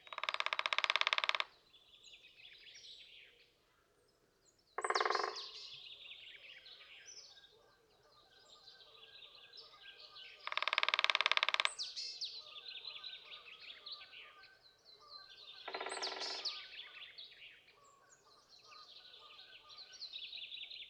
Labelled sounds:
Lesser Spotted Woodpecker (Dryobates minor)
- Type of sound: drumming